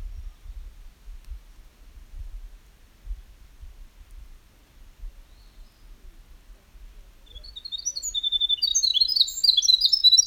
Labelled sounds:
Winter Wren (Troglodytes hiemalis)
- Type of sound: song